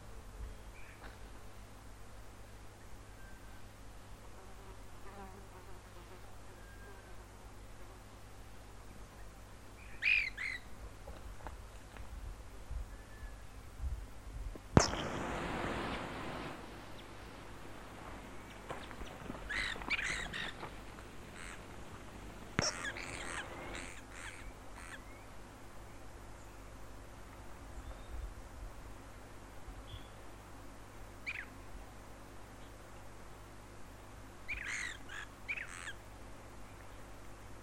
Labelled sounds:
Swainson's Flycatcher (Myiarchus swainsoni)
- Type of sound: call
- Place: Parque Natural do Caraça, MG, Brazil
- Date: 2006-09-30